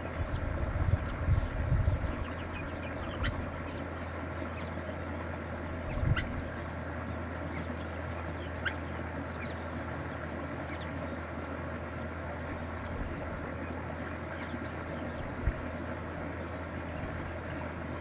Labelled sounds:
White-breasted Waterhen (Amaurornis phoenicurus)
- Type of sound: call